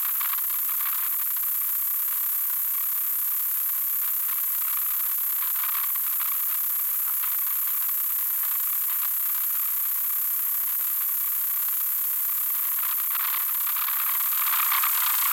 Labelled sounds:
Deracantha onos
- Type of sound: calling song
- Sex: male
- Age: adult
- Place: Selenge Aimag, Bayangol, Steppe ca. 20 km nördl. Bayangol (Straßen-km 170), Mongolia
- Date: 1997-08-22 14:00
- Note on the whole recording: Filename: dron9702.wav; tape no.: S97/1B; oder anderes Tier aufgenommen?; Temperatur geschaetzt